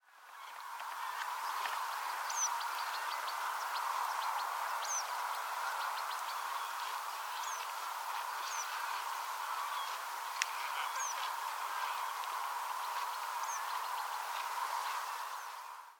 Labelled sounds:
Red-throated Pipit (Anthus cervinus)
- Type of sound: call, flight call
- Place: Angarnsjöängen, Vallentuna Municipality, Stockholms län, Sweden
- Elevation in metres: 10
- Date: 2021-09-05 08:00
- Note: Staging bird on passage